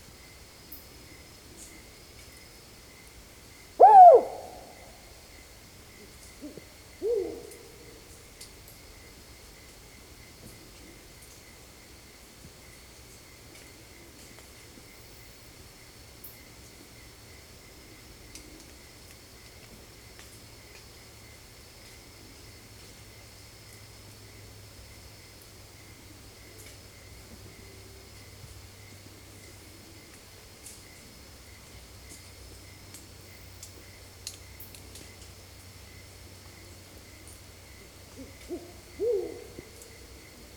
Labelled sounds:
Black-banded Owl (Strix huhula)